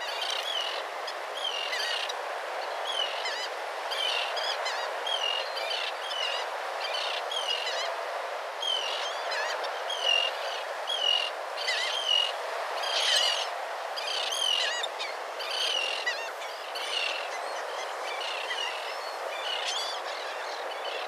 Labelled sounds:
Common Tern (Sterna hirundo)
- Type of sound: call